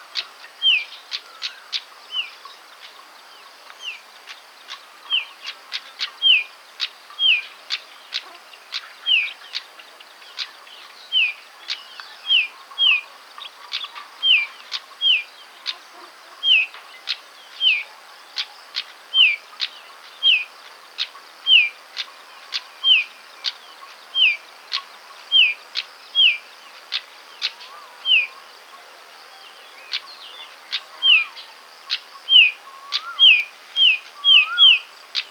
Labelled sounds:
Pied Bush Chat (Saxicola caprata)
- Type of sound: call